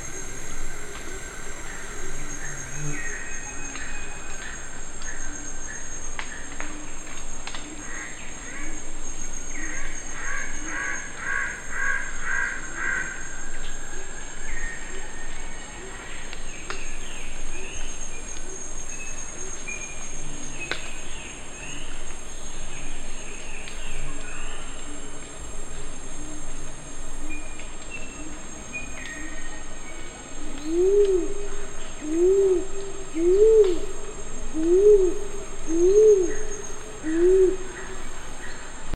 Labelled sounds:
Pink-spotted Fruit Dove (Ptilinopus perlatus)
- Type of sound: song